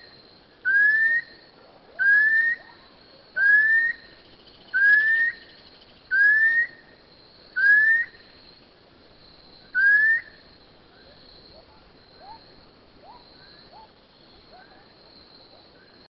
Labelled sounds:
Rufous-collared Kingfisher (Actenoides concretus)
- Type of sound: song